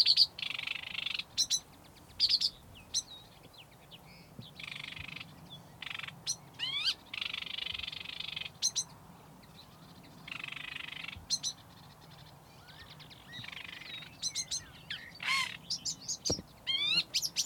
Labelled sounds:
Sedge Warbler (Acrocephalus schoenobaenus)
- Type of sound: song